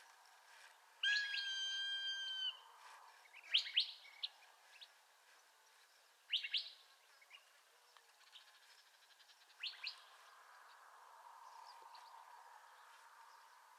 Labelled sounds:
Swainson's Hawk (Buteo swainsoni)
- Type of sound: call